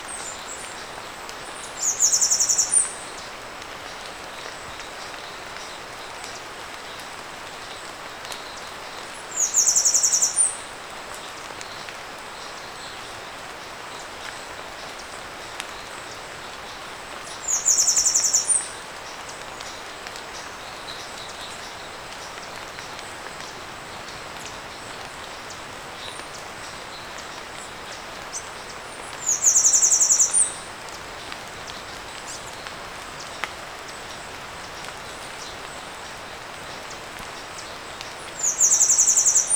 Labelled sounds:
Temminck's Seedeater (Sporophila falcirostris)
- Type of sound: song
- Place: Fazenda Angelim, Ubatuba SP, Brazil
- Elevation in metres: 60
- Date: 2022-10-12 08:30